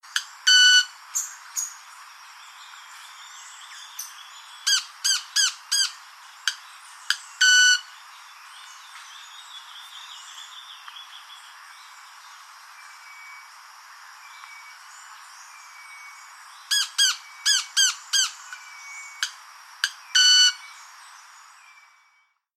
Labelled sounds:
Club-winged Manakin (Machaeropterus deliciosus)
- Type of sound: song
- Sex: male
- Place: Un Poco del Choco, Pichincha, Ecuador
- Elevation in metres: 1700
- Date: 2015-02-12 08:00